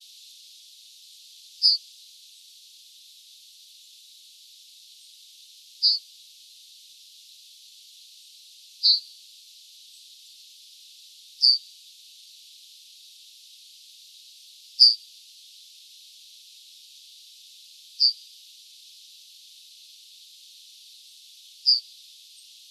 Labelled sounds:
Yellowhammer (Emberiza citrinella)
- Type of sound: call, song
- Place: Augsburg, Lech km 47, 0--km 50, 4, Germany
- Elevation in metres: 500
- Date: 2013-10-28 10:00